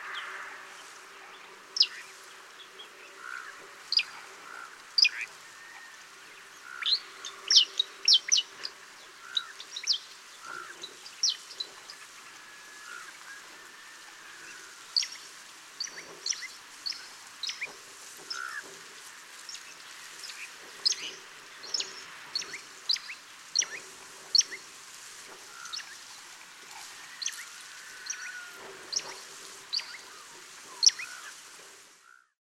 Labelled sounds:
Singing Cisticola (Cisticola cantans)
- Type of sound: song